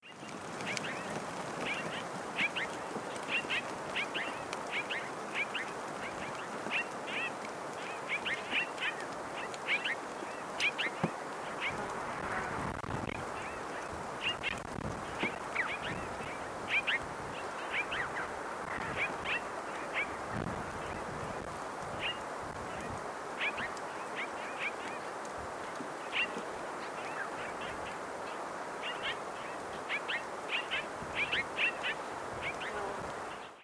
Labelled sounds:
White-winged Grosbeak (Mycerobas carnipes)
- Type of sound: call
- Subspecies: carnipes
- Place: Yushu, Qinghai, China
- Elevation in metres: 4800
- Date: 2018-09-26 12:00